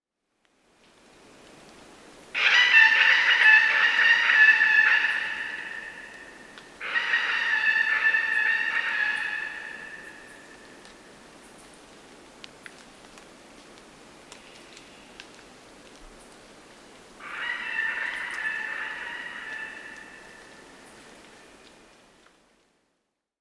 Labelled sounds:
Black Currawong (Strepera fuliginosa)
- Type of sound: call
- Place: Mount Field National Park (near Mount Field), Tasmania, Australia
- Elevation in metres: 460
- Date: 2014-11-21 07:30